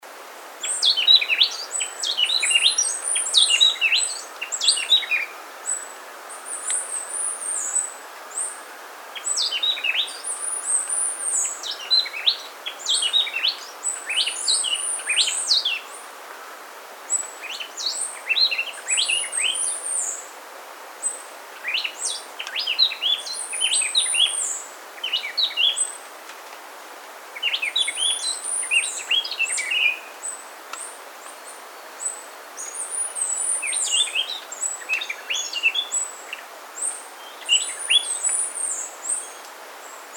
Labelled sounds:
Grey-breasted Wood Wren (Henicorhina leucophrys)
- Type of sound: song
- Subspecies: leucophrys
- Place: Tandayapa Bird Lodge, Tandayapa Valley, Pichincha, Ecuador
- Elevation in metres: 1780
- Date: 2001-03-08 06:30